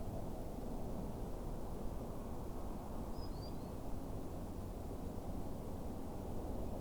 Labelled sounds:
Common Sandpiper (Actitis hypoleucos)
- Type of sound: nocturnal flight call
- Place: Great Britain (near Huddersfield), West Yorkshire, England, United Kingdom
- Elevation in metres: 150
- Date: 2022-06-28 00:01